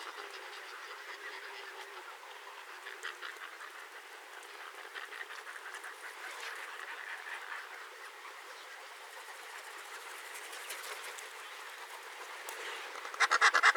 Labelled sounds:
Antarctic Petrel (Thalassoica antarctica)